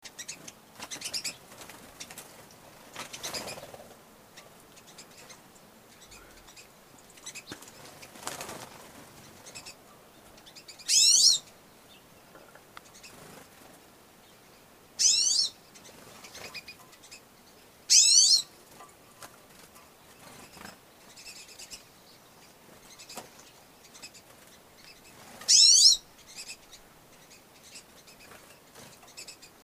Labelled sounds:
Pine Siskin (Spinus pinus)
- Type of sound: call
- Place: Brattleboro, VT, United States
- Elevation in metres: 193
- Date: 2009-01-11 17:30
- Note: PS competing around feeder